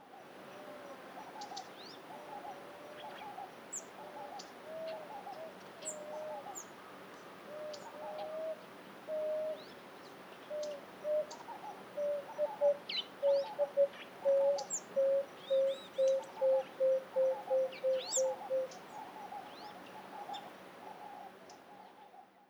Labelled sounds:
Black-billed Wood Dove (Turtur abyssinicus)
- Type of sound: song
- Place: Simal, Fatick, Senegal
- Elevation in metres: 10
- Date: 2018-12-21 07:30